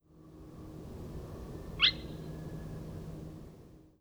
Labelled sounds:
Spotted Crake (Porzana porzana)
- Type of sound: nocturnal flight call
- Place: Feuguerolles-Bully (Feuguerolles bourg), Calvados, Normandie, France
- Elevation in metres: 60
- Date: 2023-04-20 03:27